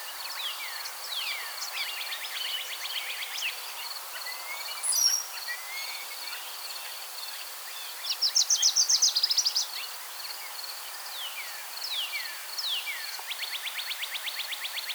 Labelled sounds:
Wilson's Warbler (Cardellina pusilla)